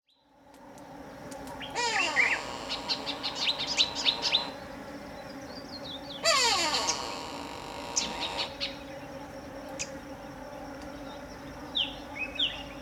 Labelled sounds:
Grey Go-away-bird (Crinifer concolor)
- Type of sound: call
- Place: Kafue National Park, Zambia
- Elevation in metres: 1100
- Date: 2023-08-26 07:30